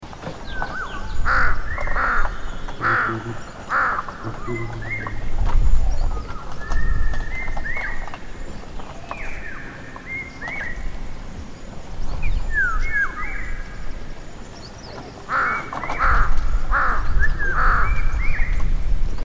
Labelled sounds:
Large-billed Crow (Corvus macrorhynchos)
- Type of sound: call
- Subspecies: tibetosinensis
- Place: Eaglenest Wildlife Sanctuary, Arunachal Pradesh, India
- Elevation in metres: 2150
- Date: 2012-04-22 14:35